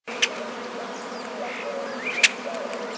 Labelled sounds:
Great-tailed Grackle (Quiscalus mexicanus)
- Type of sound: flight call
- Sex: female
- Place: Butcher Jones Rec Site, Lake Saguaro, Maricopa County, Arizona, United States
- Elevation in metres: 460
- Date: 2015-04-28 10:40
- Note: Mesquite Bosque/picnic area. High pass filter ran and amplified